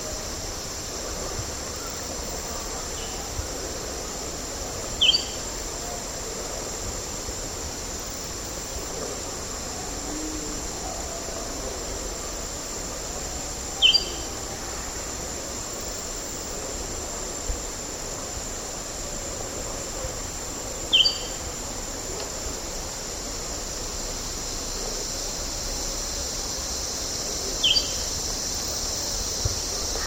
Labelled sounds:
Cardinal Myzomela (Myzomela cardinalis)
- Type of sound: call